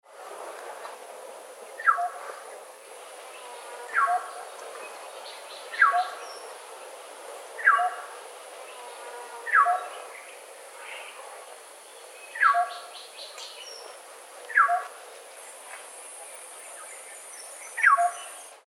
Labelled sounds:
Mountain Oriole (Oriolus percivali)
- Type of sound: song
- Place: Mubwindi trail, Ruhija, Bwindi Impenetrable Forest, Uganda
- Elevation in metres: 2200
- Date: 2015-02-27 11:05